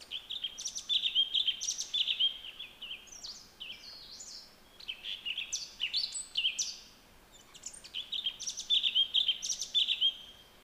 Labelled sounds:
Orange-bellied Leafbird (Chloropsis hardwickii)
- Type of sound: song